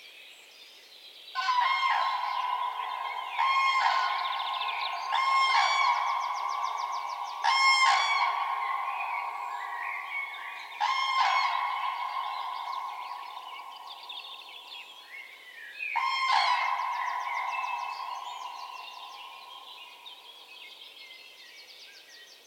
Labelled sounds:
Common Crane (Grus grus)
- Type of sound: song